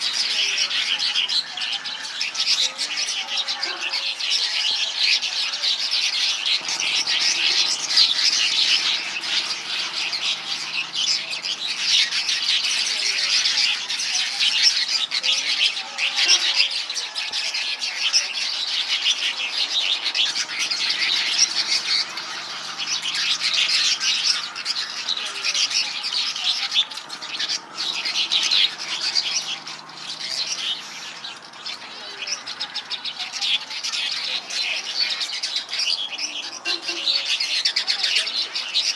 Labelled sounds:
Preuss's Cliff Swallow (Petrochelidon preussi)
- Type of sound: call